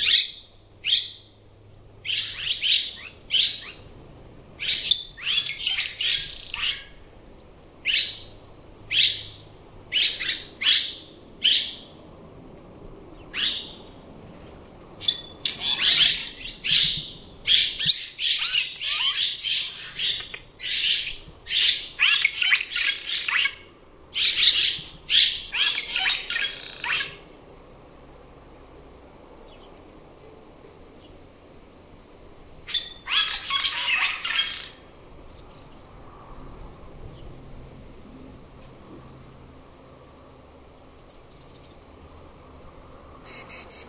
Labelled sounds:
Red-rumped Swallow (Cecropis daurica)